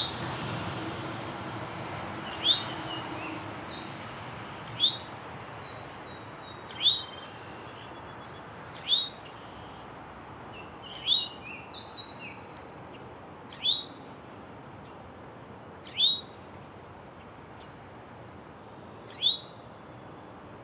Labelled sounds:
Eastern Towhee (Pipilo erythrophthalmus)